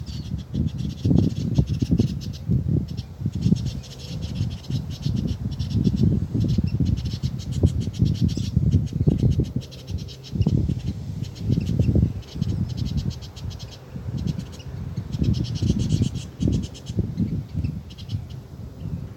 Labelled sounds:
Long-tailed Finch (Poephila acuticauda)
- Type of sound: call
- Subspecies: hecki
- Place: Moth Block (Casuarina Coastal Reserve Land Care Group) (near Tiwi), Darwin Municipality, Northern Territory, Australia
- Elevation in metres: 10
- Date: 2021-10-06 08:01